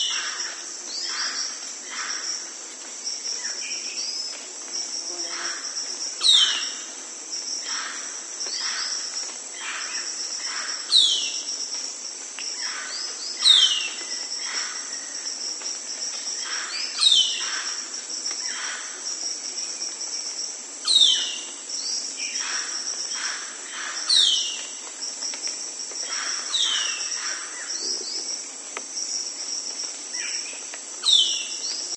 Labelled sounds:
White-browed Hawk (Leucopternis kuhli)
- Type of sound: song